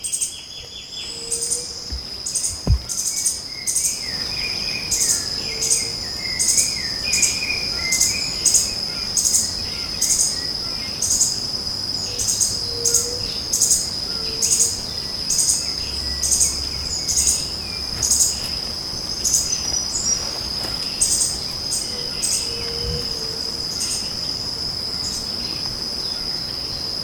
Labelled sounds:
Sharp-tailed Streamcreeper (Lochmias nematura)
- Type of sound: song
- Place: PP Urugua-i, Misiones, Argentina
- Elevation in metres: 320
- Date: 2018-11-30 08:30